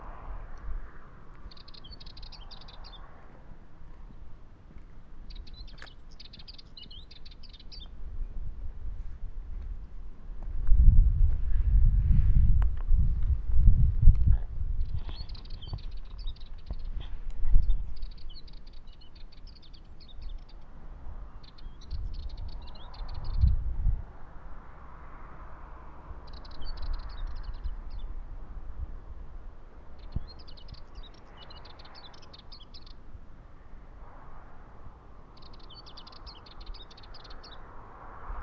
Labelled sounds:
Tristram's Warbler (Curruca deserticola)
- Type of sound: song
- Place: Khenifra Province, Drâa-Tafilalet, Morocco
- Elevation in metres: 1800
- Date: 2019-03-19 10:00